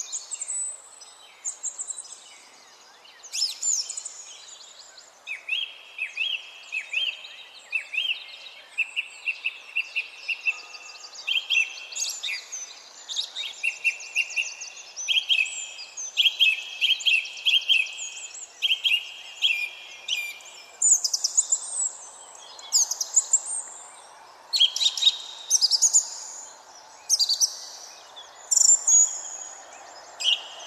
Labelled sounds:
Song Thrush (Turdus philomelos)
- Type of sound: song